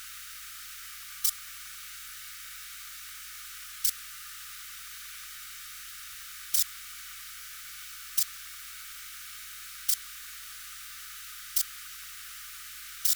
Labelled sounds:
Maquis Bush-cricket (Rhacocleis silvestrii)
- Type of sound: calling song